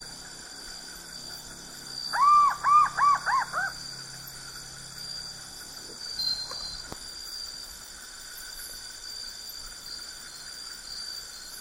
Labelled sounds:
Moluccan Owlet-nightjar (Aegotheles crinifrons)
- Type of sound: call, song
- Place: Buli Road, East Halmahera, North Maluku, Indonesia
- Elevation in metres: 550
- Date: 2014-09-19 20:00